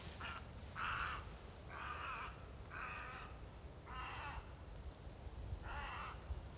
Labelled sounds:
Little Egret (Egretta garzetta)
- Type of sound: call, flight call
- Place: Rutland, England, United Kingdom
- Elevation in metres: 90
- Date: 2023-11-24 10:00